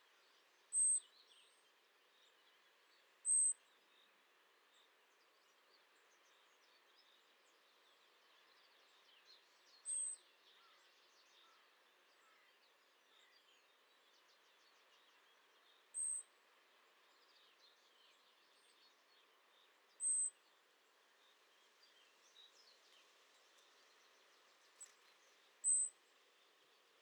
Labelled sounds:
Goldcrest (Regulus regulus)